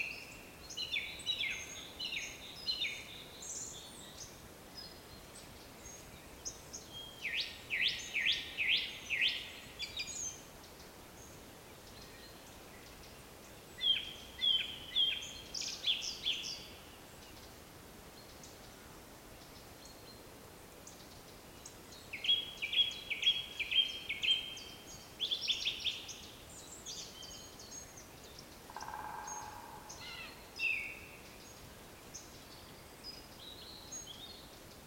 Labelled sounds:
Song Thrush (Turdus philomelos)
- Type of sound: song